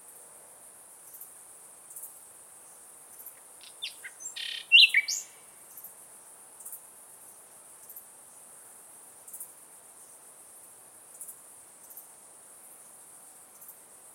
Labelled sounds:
Common Nightingale (Luscinia megarhynchos)
- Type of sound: song